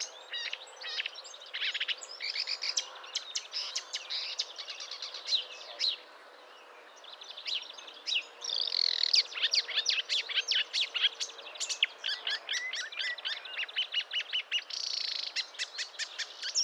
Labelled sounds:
Marsh Warbler (Acrocephalus palustris)
- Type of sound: song